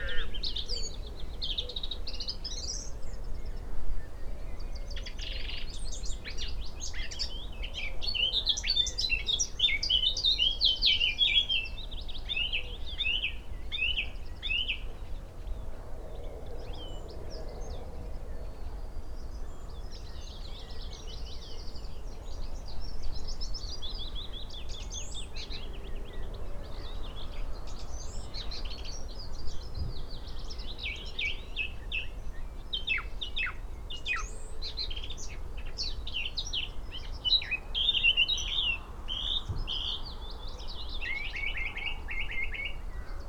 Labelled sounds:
Eurasian Blackcap (Sylvia atricapilla)
- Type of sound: song